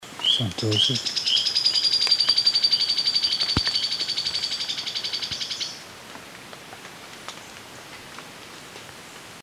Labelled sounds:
Buff-fronted Foliage-gleaner (Dendroma rufa)
- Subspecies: bolivianus